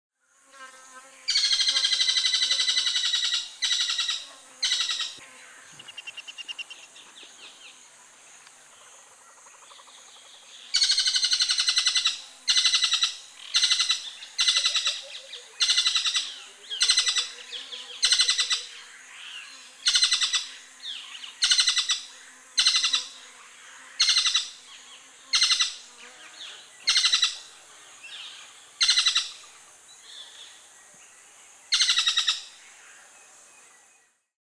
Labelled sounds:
Woodland Kingfisher (Halcyon senegalensis)
- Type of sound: call
- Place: Janjanbureh, Janjanbureh, Central River, Gambia
- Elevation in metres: 10
- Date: 2018-06-23 17:30